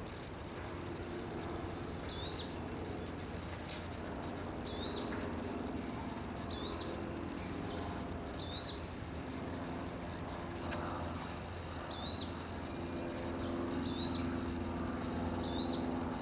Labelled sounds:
Yellow-bellied Flycatcher (Empidonax flaviventris)
- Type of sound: call